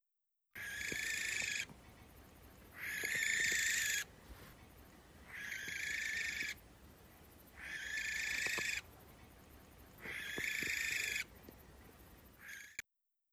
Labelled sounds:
Western Barn Owl (Tyto alba)
- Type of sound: call, flight call
- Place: La Moraña (near Palacios Rubios), Ávila, Castilla y León, Spain
- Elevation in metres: 850
- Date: 2020-07-24 00:00